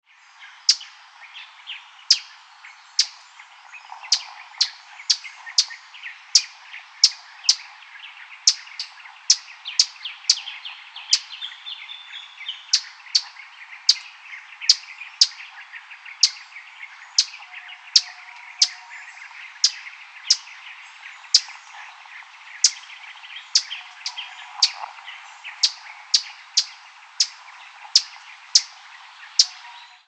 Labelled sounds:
Evergreen Forest Warbler (Bradypterus lopezi)
- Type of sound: alarm call
- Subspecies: mariae
- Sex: female
- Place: Gatwamba Forest, Kenya
- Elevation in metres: 2300
- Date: 2015-11-02 11:20
- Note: From dense cover in tree fern (Cyathea)